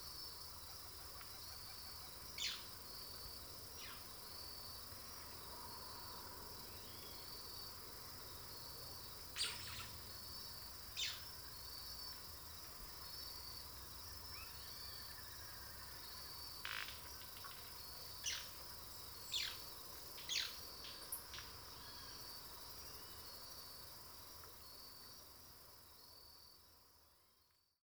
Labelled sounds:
White-bearded Manakin (Manacus manacus)